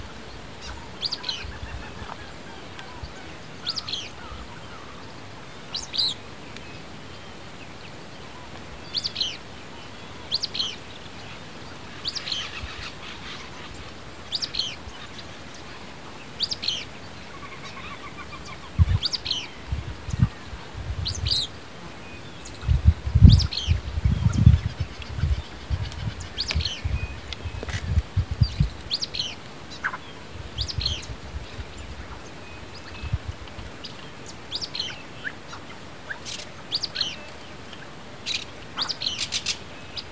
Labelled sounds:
Willow Flycatcher (Empidonax traillii)
- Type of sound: song
- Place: Santuario de Flora y Fauna Los Flamencos, La Guajira, Colombia
- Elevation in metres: 0
- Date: 2019-11-24 10:11